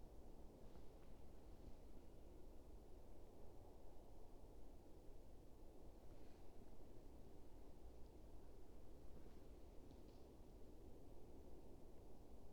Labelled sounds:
Great Grey Owl (Strix nebulosa)
- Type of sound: song